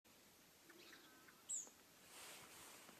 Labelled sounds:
Olive-backed Pipit (Anthus hodgsoni)
- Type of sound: call
- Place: Mandø, Denmark
- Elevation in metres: 0
- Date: 2012-10-11